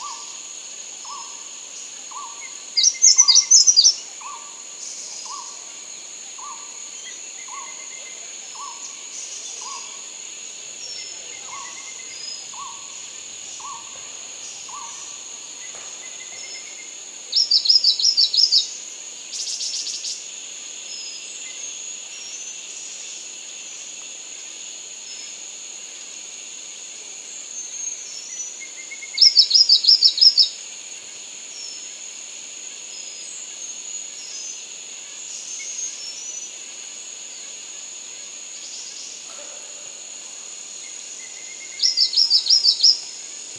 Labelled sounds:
Grey-cheeked Warbler (Phylloscopus poliogenys)
- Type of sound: song
- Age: adult
- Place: 老虎跳自然保护区-弄长线(Laofutiao Natural Reserve), Baise, Guangxi, China
- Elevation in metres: 1100
- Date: 2022-07-31 8:00
- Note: Zoom F1+sgh6 recorded single bird singing in a tree, within a mixed bird flock